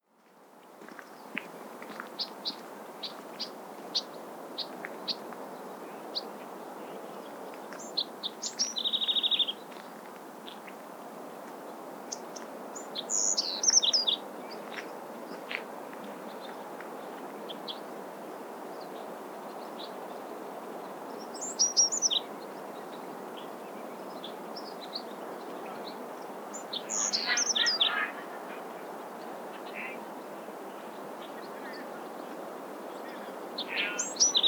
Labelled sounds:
Bewick's Wren (Thryomanes bewickii)
- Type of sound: song
- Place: Morro Bay State Park Campground (near Morro Bay), San Luis Obispo County, California, United States
- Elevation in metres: 0
- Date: 2019-09-02 10:19
- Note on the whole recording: (Recorded with iXY Røde microphone, using RødeRec app on iPhone 5s)